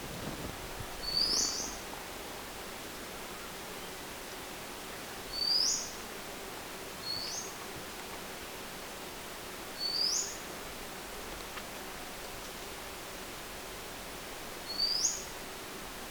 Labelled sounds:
Spot-throat (Modulatrix stictigula)
- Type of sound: call
- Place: Kiboni area (highest point open), Mafwemiro forest, most southern part, Mpwapwa, Dodoma Region, Tanzania
- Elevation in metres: 2115
- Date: 2019-06-19 15:44